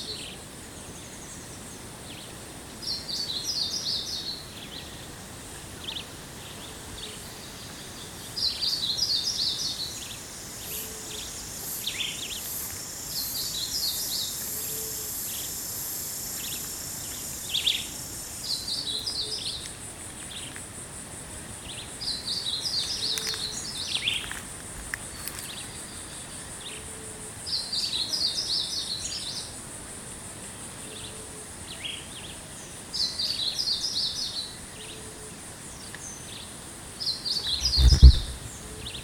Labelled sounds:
Blackish-blue Seedeater (Amaurospiza moesta)
- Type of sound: song